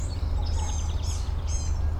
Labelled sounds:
Blue-grey Gnatcatcher (Polioptila caerulea)
- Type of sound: song
- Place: Haldimand (near Cayuga), Haldimand County, Ontario, Canada
- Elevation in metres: 170
- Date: 2016-05-11 9:30
- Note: Recorded by Brooke